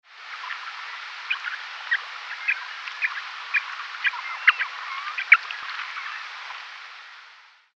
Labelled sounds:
Silvery Grebe (Podiceps occipitalis)
- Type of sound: song
- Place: PN Lauca-Lago Chungara, I Region, Chile
- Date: 2004-11-15